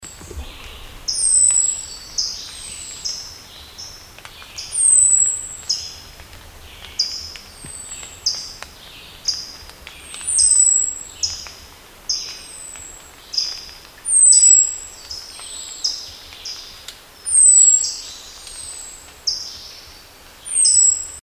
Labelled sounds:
Wood Thrush (Hylocichla mustelina)
- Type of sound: alarm call
- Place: Schoolhouse Gap Trail, Great Smoky Mountains National Park, Tennessee, United States
- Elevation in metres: 500
- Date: 2012-05-27